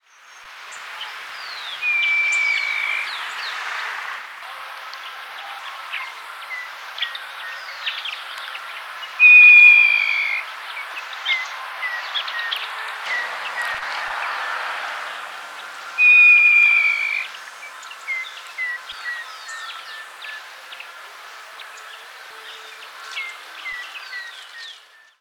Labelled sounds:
Ocellated Quail (Cyrtonyx ocellatus)
- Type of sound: song
- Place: KM162, Pan American HIghway, Guatemala
- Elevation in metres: 3000
- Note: Vocalizations of a singing male bird seen along edge of Pan American Highway at KM163. Recording edited to cut out road noise and talking so intervals between songs artificial. Map location data is very approximate